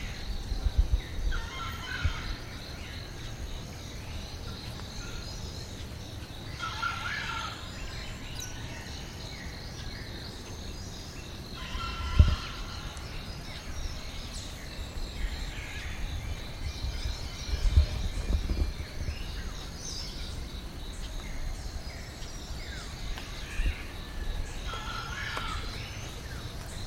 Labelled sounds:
Green Junglefowl (Gallus varius)
- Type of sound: song
- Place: Bedugul, Tabanan, Bali, Indonesia
- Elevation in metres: 1400
- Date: 2018-03-23 09:00
- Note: 2 birds singing and answering each other